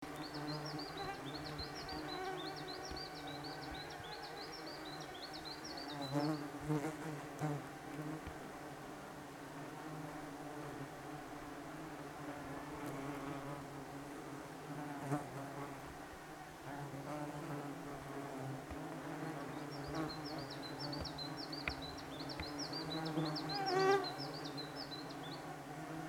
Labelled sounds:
Common Chiffchaff (Phylloscopus collybita)
- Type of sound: song
- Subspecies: tristis
- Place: Momskiy Natsional'nyy Ulus, Sakha Republic, Russian Federation
- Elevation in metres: 480
- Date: 2021-06-19 09:00